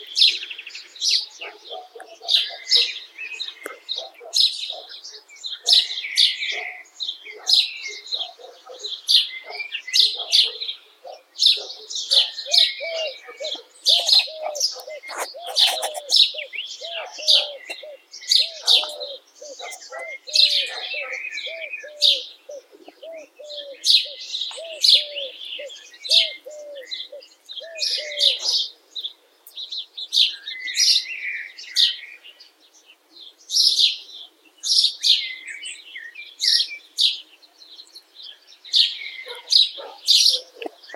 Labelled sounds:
House Sparrow (Passer domesticus)
- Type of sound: call